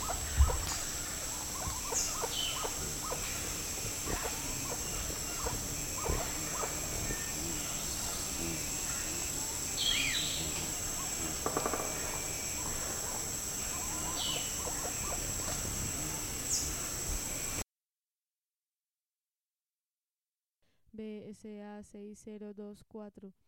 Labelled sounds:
Spix's Guan (Penelope jacquacu)
- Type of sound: call